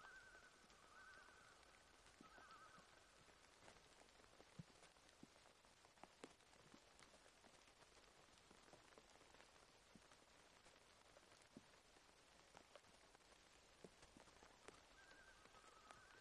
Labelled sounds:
Common Loon (Gavia immer)
- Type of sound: call